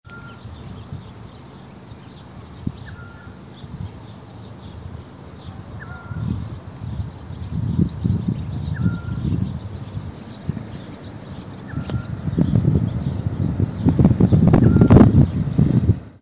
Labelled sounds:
Eurasian Scops Owl (Otus scops)
- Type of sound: song
- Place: Cuenca Alta del Manzanares (near Soto del Real), Madrid, Comunidad de Madrid, Spain
- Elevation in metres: 900
- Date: 2020-06-14 13:50